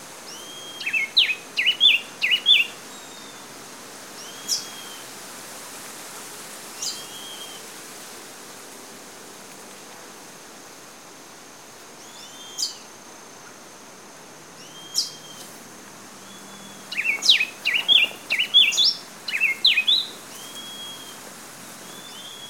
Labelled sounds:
Fawn-breasted Wren (Cantorchilus guarayanus)
- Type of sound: song